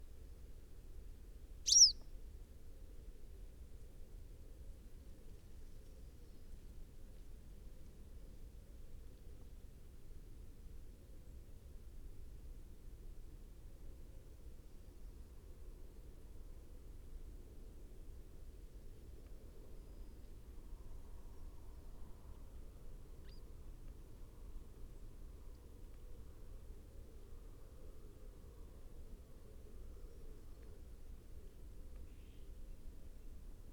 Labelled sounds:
Western Yellow Wagtail (Motacilla flava)
- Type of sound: call
- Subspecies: flavissima
- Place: Ryedale District (near West Heslerton), North Yorkshire, England, United Kingdom
- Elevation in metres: 160
- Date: 2018-07-24 05:47